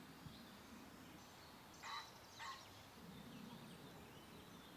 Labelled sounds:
Common Pheasant (Phasianus colchicus)
- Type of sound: call
- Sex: male
- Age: adult
- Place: Alvega (near Ortiga), Abrantes, Santarém, Portugal
- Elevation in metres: 40
- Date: 2022-03-22 07:30